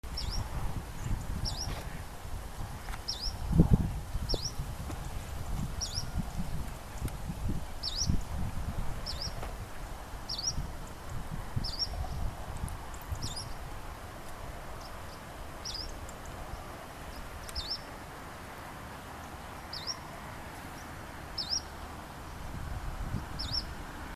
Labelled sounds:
Hume's Leaf Warbler (Phylloscopus humei)
- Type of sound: call
- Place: Urb. Costa Ballena (near Chipiona), Cádiz, Andalucía, Spain
- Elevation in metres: 5
- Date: 2016-12-10 11:46